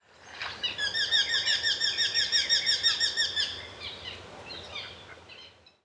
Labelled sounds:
Eurasian Hobby (Falco subbuteo)
- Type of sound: call
- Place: Norum, Robertsfors Ö, Robertsfors Municipality, Västerbottens län, Sweden
- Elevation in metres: 0
- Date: 2022-06-27 07:00